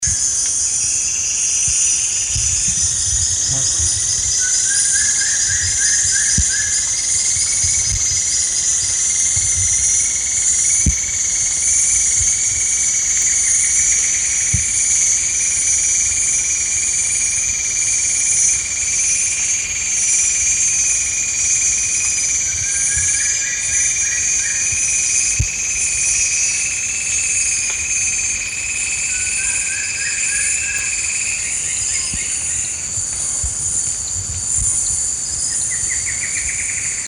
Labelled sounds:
Chestnut-winged Hookbill (Ancistrops strigilatus)
- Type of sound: song
- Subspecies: strigilatus
- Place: Orellana: 'Maxus' road km 37 (27 km SSE Pompeya), Ecuador
- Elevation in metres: 250
- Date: 1994-07-19 09:30